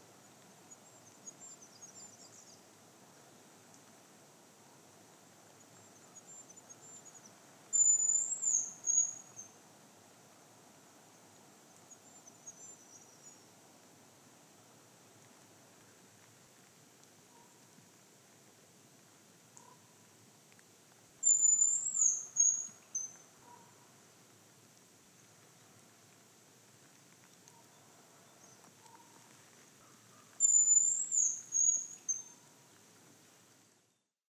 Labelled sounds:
Hazel Grouse (Tetrastes bonasia)
- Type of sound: song